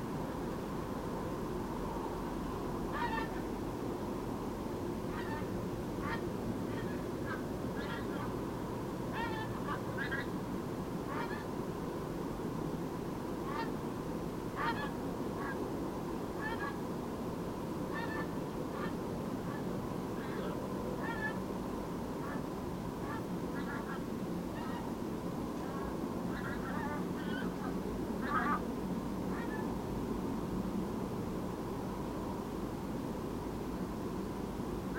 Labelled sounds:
Pink-footed Goose (Anser brachyrhynchus)
- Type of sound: nocturnal flight call